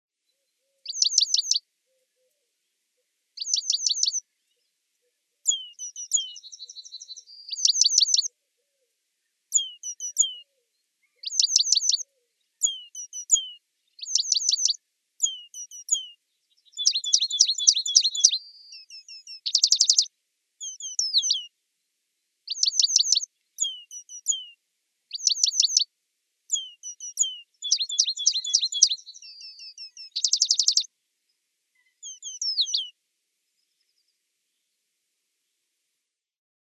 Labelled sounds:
Eurasian Penduline Tit (Remiz pendulinus)
- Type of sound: song
- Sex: female, male
- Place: Gmina Ludwin (near Dratów), łęczyński, lubelskie, Poland
- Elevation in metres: 160
- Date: 2019-03-23 14:00